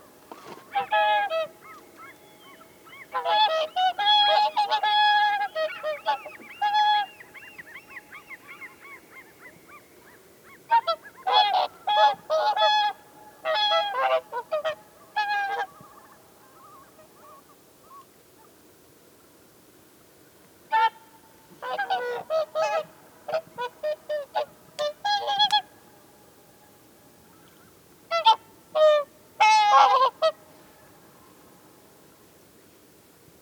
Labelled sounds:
Whooper Swan (Cygnus cygnus)